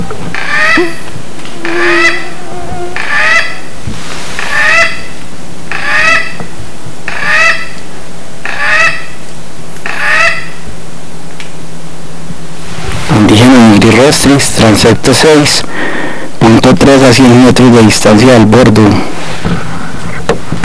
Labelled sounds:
Black-billed Mountain Toucan (Andigena nigrirostris)
- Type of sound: song
- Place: Belmira, Antioquia, Colombia
- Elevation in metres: 2700
- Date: 2021-07-16 15:00